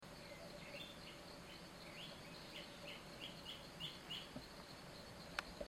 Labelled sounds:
Greyish-crowned Leafbird (Chloropsis lazulina)
- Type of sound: call
- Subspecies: melliana
- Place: Bach Ma National Park, Vietnam
- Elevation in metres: 1000
- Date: 2016-01-15 17:00
- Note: A bird calling from forest on a mountain. Originally uploaded as a mystery til it was identified via xeno canto